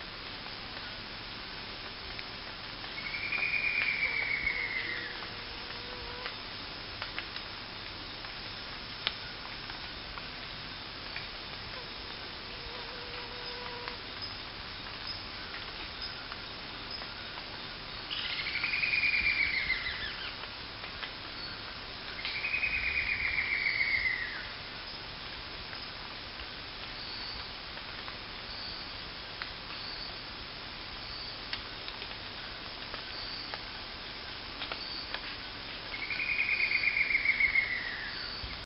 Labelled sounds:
Amazonian Barred Woodcreeper (Dendrocolaptes certhia)
- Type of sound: song